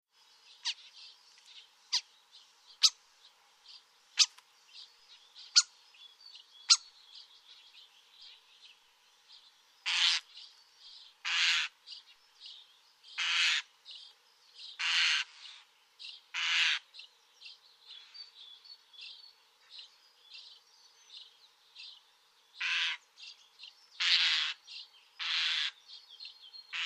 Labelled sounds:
Common Starling (Sturnus vulgaris)
- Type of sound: alarmcall and nestlings
- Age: nestling
- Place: Källedalen, Fröstorp, Tibro, Västergötland, Sweden
- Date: 2008-05-18
- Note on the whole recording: Adult feeding nestlings in nestbox